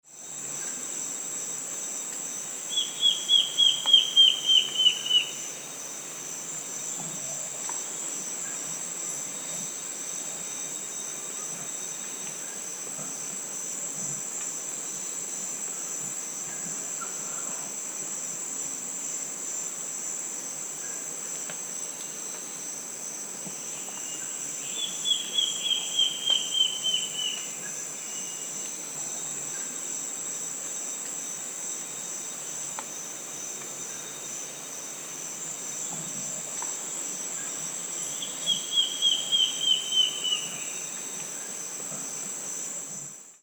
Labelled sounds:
Black-faced Antbird (Myrmoborus myotherinus)
- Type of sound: song
- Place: Pantiacolla Lodge, Madre de Dios, Peru
- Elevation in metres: 420
- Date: 2019-09-28 10:36